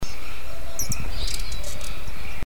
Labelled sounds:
Xantus's Hummingbird (Basilinna xantusii)
- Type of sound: flight call
- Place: Rio Comondu below San Miguel, Baja Sur, Mexico
- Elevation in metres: 200
- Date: 2007-03-17 10:00